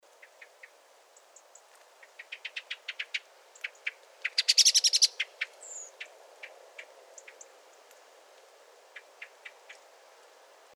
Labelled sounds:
Common Blackbird (Turdus merula)
- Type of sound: alarm call, call
- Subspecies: merula
- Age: adult
- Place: Gebrande Kamp, Milsbeek, Netherlands
- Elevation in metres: 10
- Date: 2020-11-21 10:00